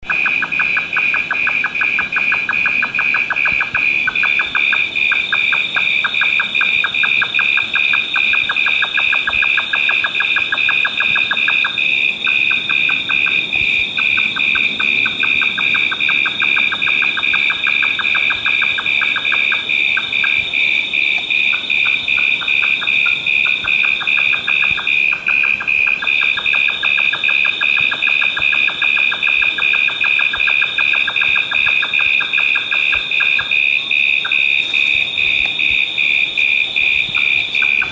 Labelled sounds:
Salvadori's Nightjar (Caprimulgus pulchellus)
- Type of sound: song
- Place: Gunung Gede National Park, Java, Indonesia
- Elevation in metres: 1600
- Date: 2009-08-01 18:00